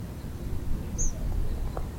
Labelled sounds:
Tree Pipit (Anthus trivialis)
- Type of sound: flight call
- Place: Tessenderlo, Limburg, Vlaanderen, Belgium
- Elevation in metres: 30
- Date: 2017-09-30